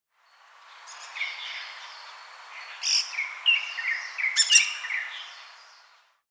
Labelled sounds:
Dusky Thrush (Turdus eunomus)
- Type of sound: call
- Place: Tianlin Community, Shanghai, China
- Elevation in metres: 10
- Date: 2021-03-25 07:30